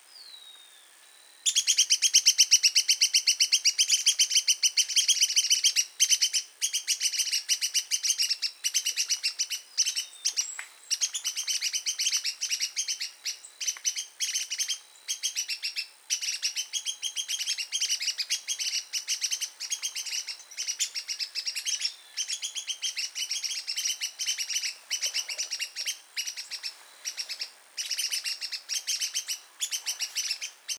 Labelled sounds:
Light-crowned Spinetail (Cranioleuca albiceps)
- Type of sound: alarm call